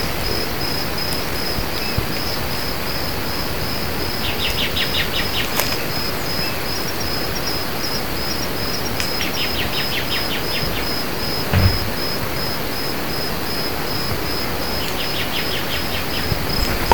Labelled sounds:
Fuscous Flycatcher (Cnemotriccus fuscatus)
- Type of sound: song
- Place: Reserva Natural Rincón de Santa María. Ituzaingó, Corrientes, Argentina
- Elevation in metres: 90
- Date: 2021-10-04 18:12
- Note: Grabación de Cnemotriccus fuscatus en un pequeño mogote de selva de la Reserva Natural Rincón de Santa María (lugar denominado tapera Júpiter), levante un poco el volumen de la grabación porque estaba muy bajo ya que fue grabado con un celular